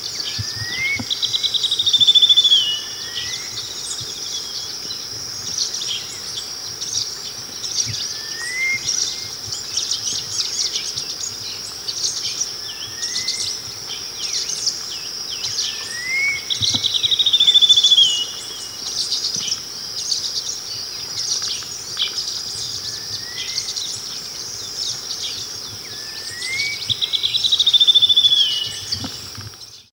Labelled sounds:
Black-winged Saltator (Saltator atripennis)
- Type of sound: song